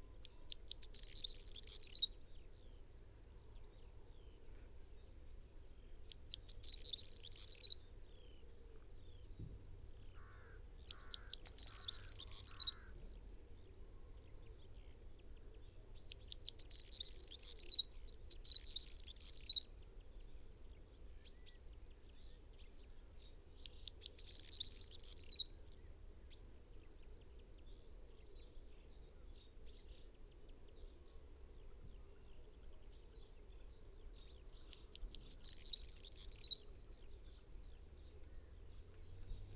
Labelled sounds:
Corn Bunting (Emberiza calandra)
- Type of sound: song